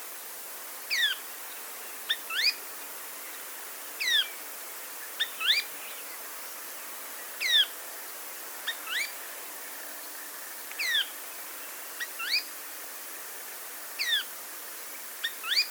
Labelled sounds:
Plain-crowned Spinetail (Synallaxis gujanensis)
- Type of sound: song